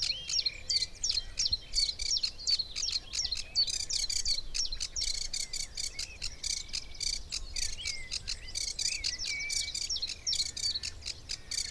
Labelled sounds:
Sedge Warbler (Acrocephalus schoenobaenus)
- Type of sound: song